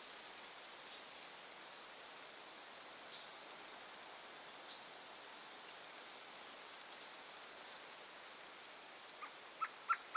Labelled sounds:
Great Antshrike (Taraba major)
- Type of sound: song